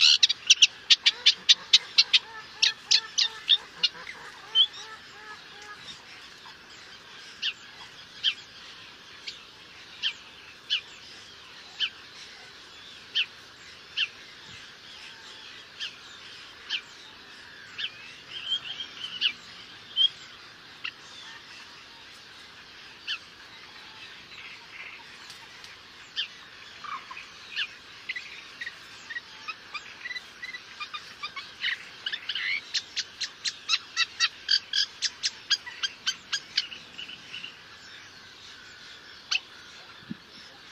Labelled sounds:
African Reed Warbler (Acrocephalus baeticatus)
- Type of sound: song